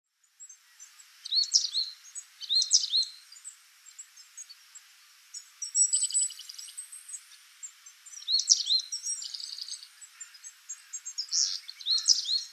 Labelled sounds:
Willow Tit (Poecile montanus)
- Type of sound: call, song
- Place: Saunja, Noarootsi Parish, Lääne maakond, Estonia
- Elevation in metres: 0
- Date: 2017-03-26 10:18
- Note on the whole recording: Recorded from webcam White-tailed eagle (Merikotkas), Saunja bay, Lääne County, Estonia